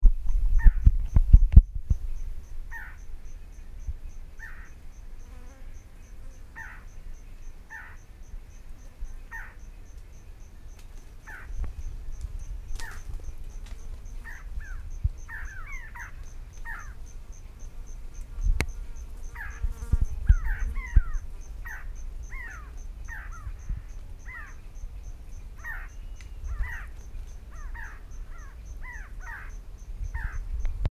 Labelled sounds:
Planalto Slaty Antshrike (Thamnophilus pelzelni)
- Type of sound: call
- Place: Israelândia, Israelândia, Goiás, Brazil
- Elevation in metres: 420
- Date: 2016-02-27 10:22
- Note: In dry forest atop Pesque Pague Projeto Pirarucu